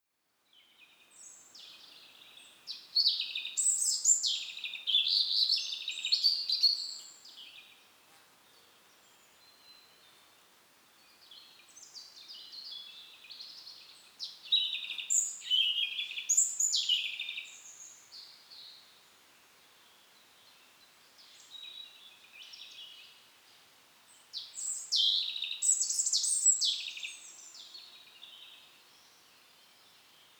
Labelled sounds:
European Robin (Erithacus rubecula)
- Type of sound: song
- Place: ROD Browarnik (near Tychy), Tychy, śląskie, Poland
- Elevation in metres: 260
- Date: 2020-06-15 20:10